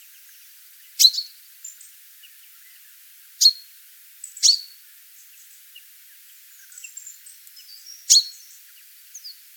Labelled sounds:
Common Chaffinch (Fringilla coelebs)
- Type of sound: call
- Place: Lago di Perotto, Magliano in Toscana, Grosseto, Italy
- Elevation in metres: 70
- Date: 2019-02-13 08:00